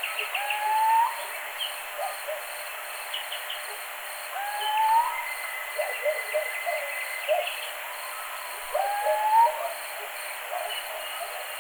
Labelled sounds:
Little Owl (Athene noctua)